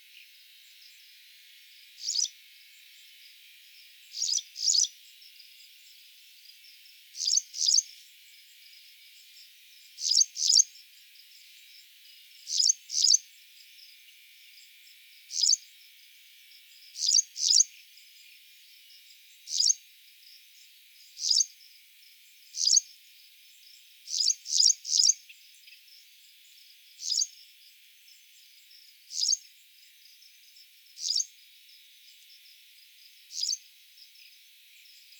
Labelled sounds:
Graceful Prinia (Prinia gracilis)
- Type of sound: song